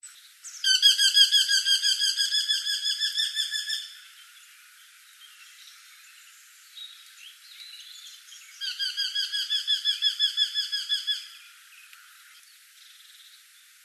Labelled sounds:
Eurasian Hobby (Falco subbuteo)
- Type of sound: call
- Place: Miramont-Sensacq, Landes, Aquitaine, France
- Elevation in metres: 190
- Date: 2014-06-30 08:30